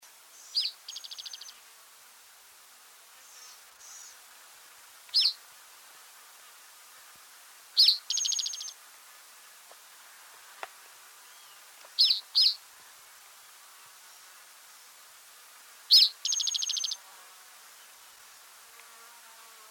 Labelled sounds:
Spotted Towhee (Pipilo maculatus)
- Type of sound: song
- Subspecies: falcinellus
- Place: Olancha Pass Trail, Inyo, California, United States
- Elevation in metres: 2400
- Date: 1995-05-19